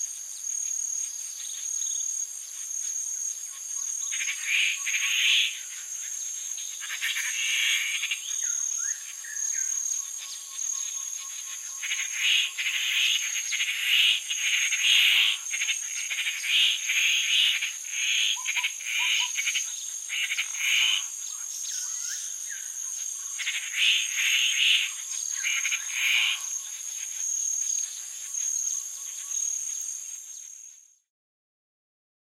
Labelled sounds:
Fluffy-backed Tit-Babbler (Macronus ptilosus)